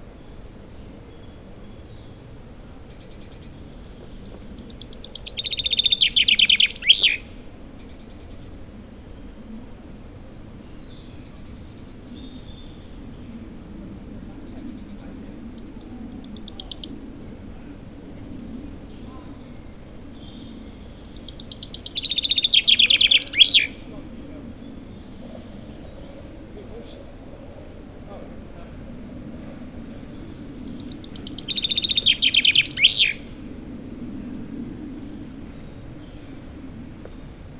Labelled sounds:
Common Chaffinch (Fringilla coelebs)
- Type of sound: song